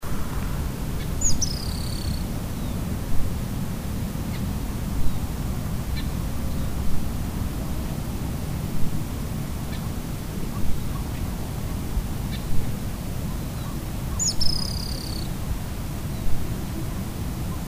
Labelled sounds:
Straneck's Tyrannulet (Serpophaga griseicapilla)
- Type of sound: song
- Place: Aeropuerto de la ciudad de La Rioja, prov. La Rioja, Argentina
- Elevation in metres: 200
- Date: 2012-04-25